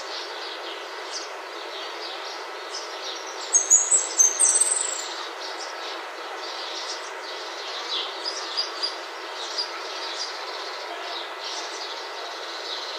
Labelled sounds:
Little Swift (Apus affinis)
- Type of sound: flight call